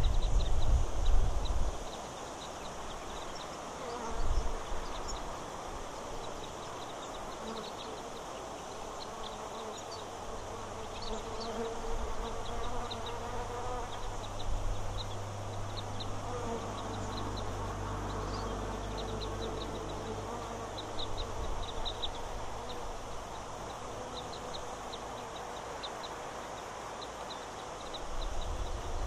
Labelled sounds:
Red Crossbill (Loxia curvirostra)